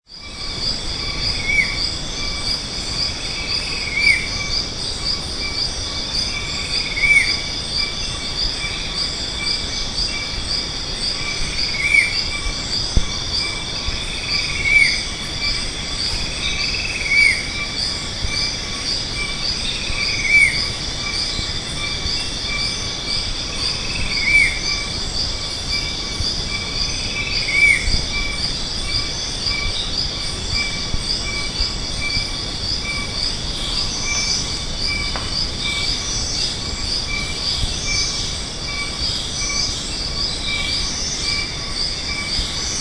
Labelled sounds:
Spot-winged Antshrike (Pygiptila stellaris)
- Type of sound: song
- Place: Pantiacolla Lodge, Manu, Madre de Dios, Peru
- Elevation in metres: 450
- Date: 2010-10-05 05:15